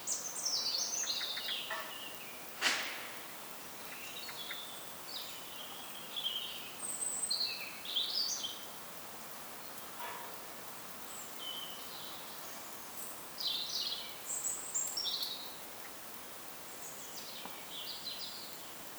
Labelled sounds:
Common Blackbird (Turdus merula)
- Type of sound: alarm call